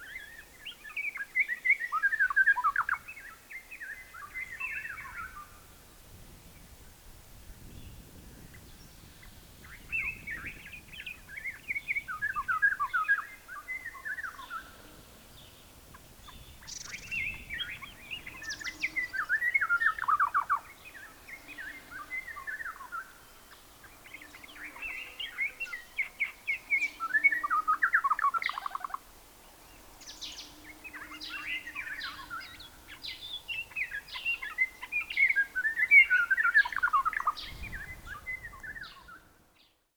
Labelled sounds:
Rockrunner (Achaetops pycnopygius)
- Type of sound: song